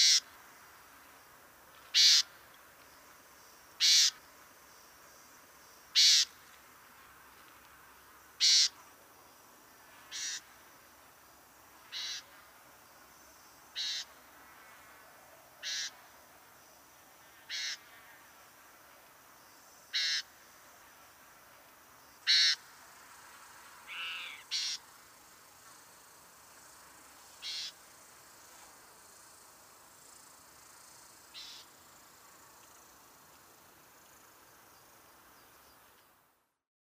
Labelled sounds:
Bewick's Wren (Thryomanes bewickii)
- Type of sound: call